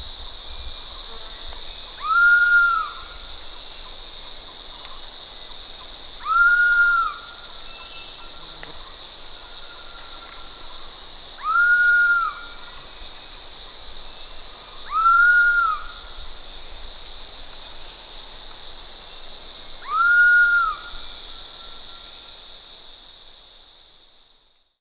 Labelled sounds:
Giant Pitta (Hydrornis caeruleus)
- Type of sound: song